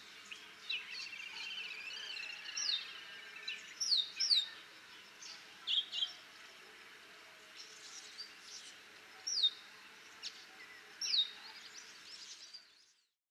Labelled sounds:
Mocking Cliff Chat (Thamnolaea cinnamomeiventris)
- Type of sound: call